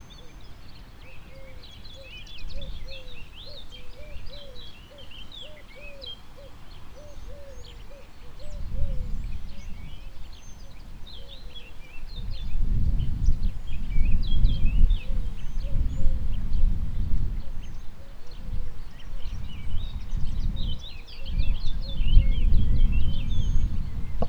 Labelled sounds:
Eurasian Collared Dove (Streptopelia decaocto)
- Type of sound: song
- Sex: male
- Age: adult
- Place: Paul da Pedreira do Cabo Da Praia, Praia da Vitória, Azores, Portugal
- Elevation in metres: 0
- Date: 2023-07-16 17:11